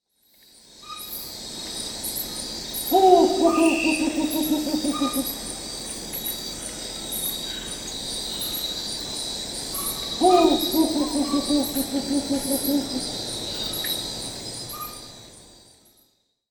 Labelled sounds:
Barred Eagle-Owl (Bubo sumatranus)
- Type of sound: call
- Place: near Borneo Rainforest Lodge, Danum Valley, Sabah, Malaysia
- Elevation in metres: 180
- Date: 2015-07-22 21:00